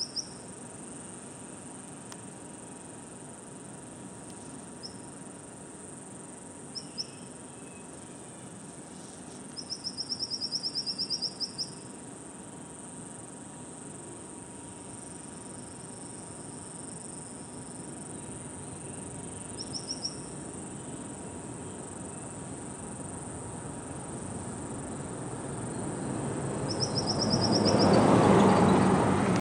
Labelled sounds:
White-throated Honeyeater (Melithreptus albogularis)
- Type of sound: song